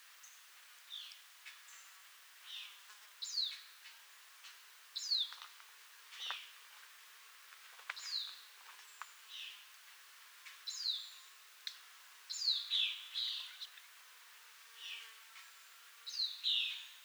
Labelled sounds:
Hooded Grosbeak (Hesperiphona abeillei)